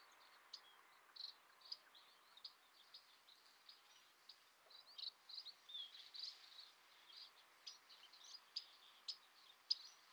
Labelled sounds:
White-rumped Munia (Lonchura striata)
- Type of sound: call